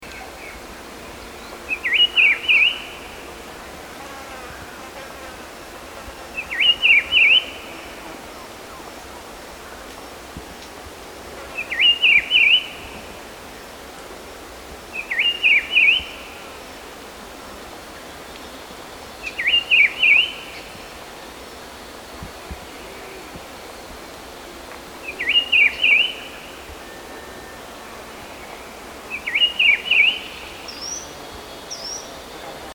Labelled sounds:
Rufous-browed Peppershrike (Cyclarhis gujanensis)
- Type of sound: song
- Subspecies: gujanensis
- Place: Caracaraí, Roraima, Brazil
- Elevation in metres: 50
- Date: 2018-11-08 07:00